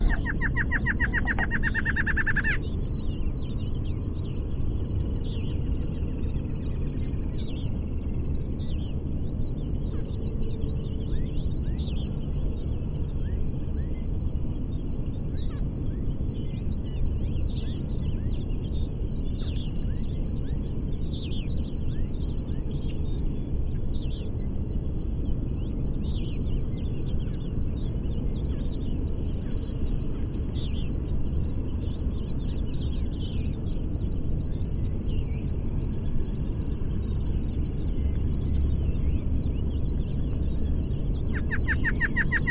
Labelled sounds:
Barred Antshrike (Thamnophilus doliatus)
- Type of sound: song
- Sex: male
- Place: Minatitlan, refineria de SAnta Alejandrina, Veracruz, Mexico
- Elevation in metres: 40
- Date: 2016-02-26 08:00